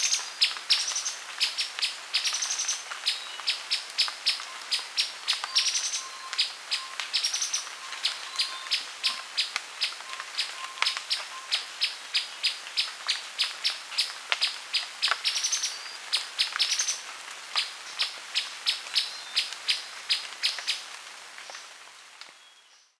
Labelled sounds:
Streaked Spiderhunter (Arachnothera magna)
- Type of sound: call